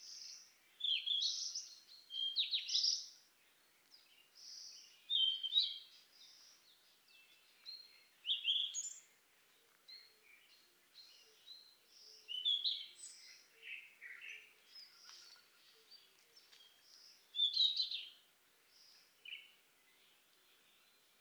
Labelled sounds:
Yellow-rumped Flycatcher (Ficedula zanthopygia)
- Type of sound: song